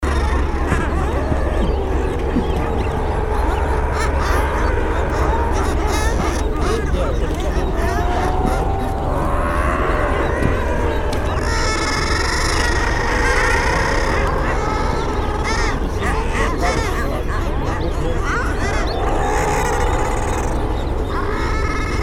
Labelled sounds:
Common Murre (Uria aalge)
- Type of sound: call
- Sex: female, male
- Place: Seahouses, Northumberland, England, United Kingdom
- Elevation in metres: 0
- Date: 2012-05-28 11:40
- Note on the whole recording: Guillemot colony atmosphere ... open mics on a fur covered table tennis bat used as a baffle ... people ... boats ... etc